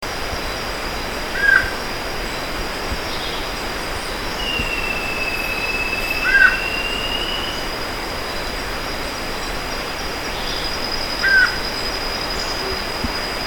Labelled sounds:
White-necked Thrush (Turdus albicollis)
- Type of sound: call
- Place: Brazil Ubatuba, SP. Fazenda Angelim, Brazil
- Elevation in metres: 35
- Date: 2010-07-04 16:53